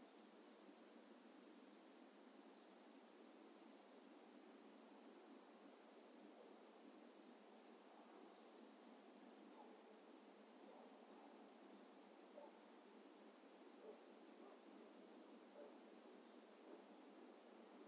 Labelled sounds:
Common Blackbird (Turdus merula)
- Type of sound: call